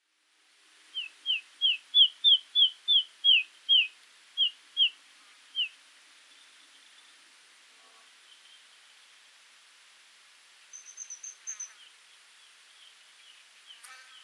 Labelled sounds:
Pied Bush Chat (Saxicola caprata)
- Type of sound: call
- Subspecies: burmanicus
- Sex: male
- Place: Pha Pong, Bolikhamsai, Laos
- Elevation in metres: 150
- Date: 2023-09-03 17:45
- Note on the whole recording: 1 or 2 males calling, following pursuits perhaps in territorial dispute